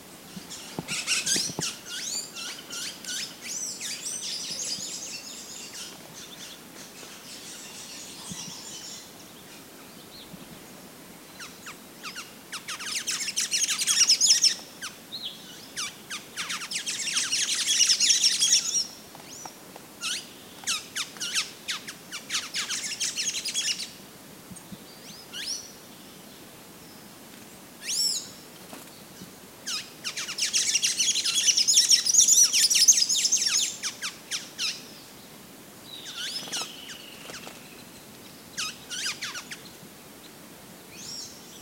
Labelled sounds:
Blue-grey Tanager (Thraupis episcopus)